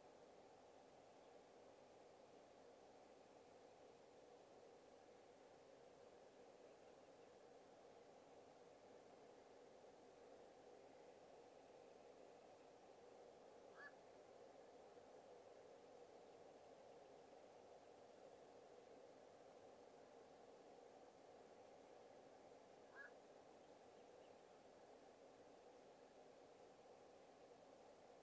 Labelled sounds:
Black-crowned Night Heron (Nycticorax nycticorax)